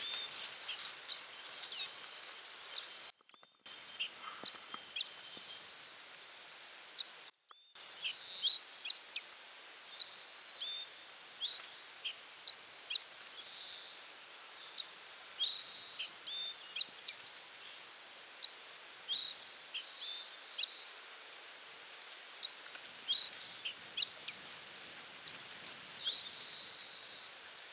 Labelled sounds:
Black-faced Bunting (Emberiza spodocephala)
- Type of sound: song